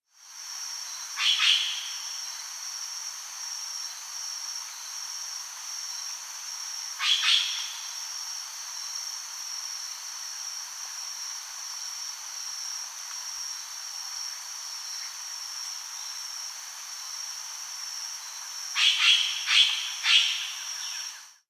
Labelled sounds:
Blue-headed Parrot (Pionus menstruus)